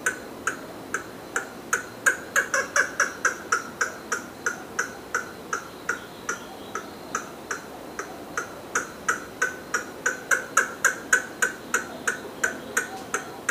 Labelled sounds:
Andean Motmot (Momotus aequatorialis)
- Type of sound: alarm call
- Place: Ecoparque Los Yarumos (Manizales, Caldas), Colombia
- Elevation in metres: 2100
- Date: 2023-06-10 07:51